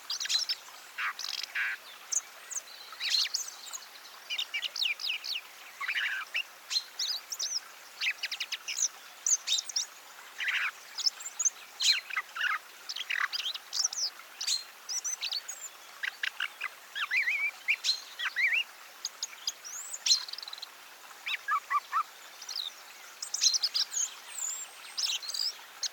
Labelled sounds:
Song Thrush (Turdus philomelos)
- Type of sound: subsong